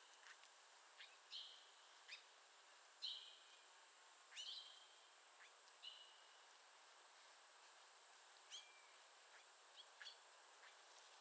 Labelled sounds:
Mexican Jay (Aphelocoma wollweberi)
- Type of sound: call